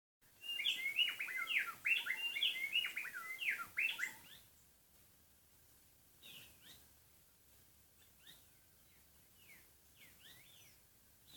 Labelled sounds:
Sooty-headed Wren (Pheugopedius spadix)
- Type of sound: song
- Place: Copacabana, Antioquia, Colombia
- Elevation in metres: 2100
- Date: 2016-04-03 09:30
- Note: Bosque húmedo montano, se escucha canto en matorral, no fue posible hacer identificación visual del ave